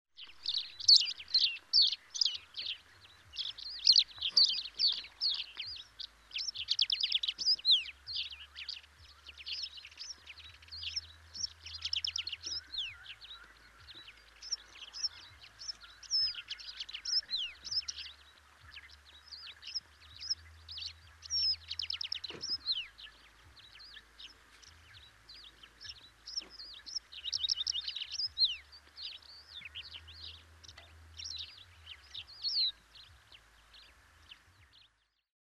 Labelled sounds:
Red-capped Lark (Calandrella cinerea)
- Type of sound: song
- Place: Ceres area, Western Cape, South Africa
- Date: 2017-09-17 16:00
- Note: Song perched on ground